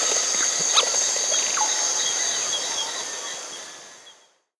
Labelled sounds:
Buff-breasted Sandpiper (Calidris subruficollis)
- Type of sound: call
- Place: Reserva Natural Palmarí, Rio Javarí, AM, Brazil
- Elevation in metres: 80
- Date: 2020-09-25 17:30